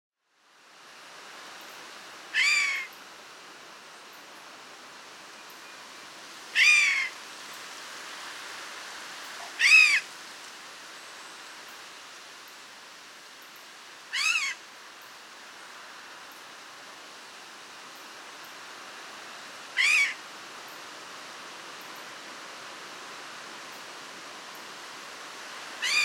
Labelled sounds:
Lidth's Jay (Garrulus lidthi)
- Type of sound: call
- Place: Amami National forest, north part of Amami, Japan
- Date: 2015-05-30 13:00